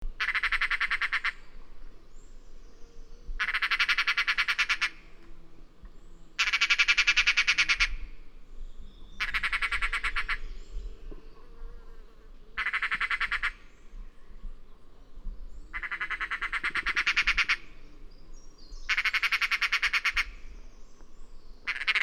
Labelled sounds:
Broad-billed Roller (Eurystomus glaucurus)
- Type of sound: song
- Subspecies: glaucurus
- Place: Moramanga, Toamasina, Madagascar
- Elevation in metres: 950
- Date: 2010-11-20 10:00